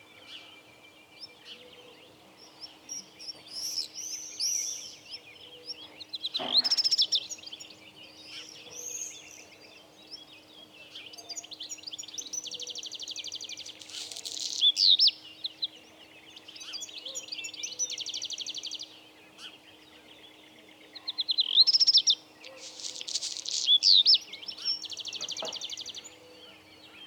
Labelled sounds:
Black Redstart (Phoenicurus ochruros)
- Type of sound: song